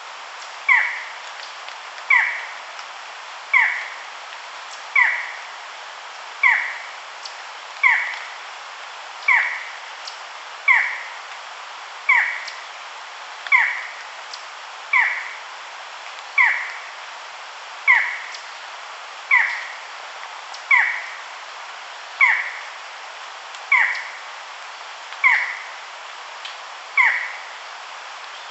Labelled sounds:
Barred Forest Falcon (Micrastur ruficollis)
- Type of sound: song